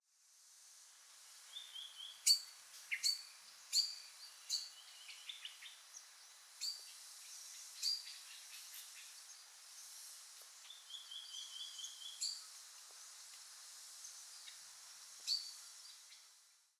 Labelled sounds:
Forest Wagtail (Dendronanthus indicus)
- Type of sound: call, flight call
- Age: adult
- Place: Pa Klok, Thalang District, Phuket, Thailand
- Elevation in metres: 10
- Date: 2022-03-28 10:00